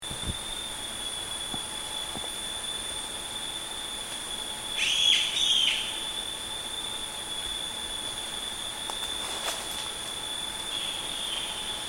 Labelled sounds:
Bar-bellied Cuckooshrike (Coracina striata)
- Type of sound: call
- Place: Mindanao; Zamboanga, Pasonanca Watershed Reserve, Cabonegro, Philippines
- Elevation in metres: 650
- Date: 2009-12-10
- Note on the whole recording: Previously published on AVoCet as AV10893. Certainty: 100%. ID determined by: not seen. GPS: estimate from Google Earth. flight